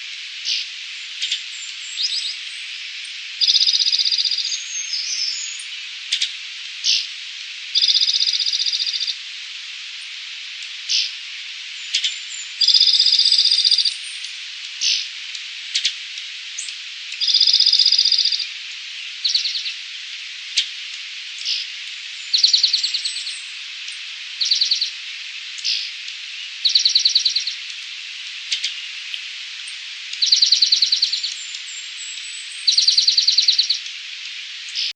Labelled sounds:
Dark-eyed Junco (Junco hyemalis)
- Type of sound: song